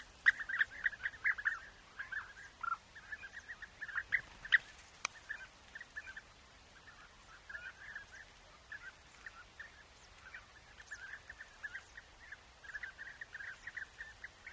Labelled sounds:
European Bee-eater (Merops apiaster)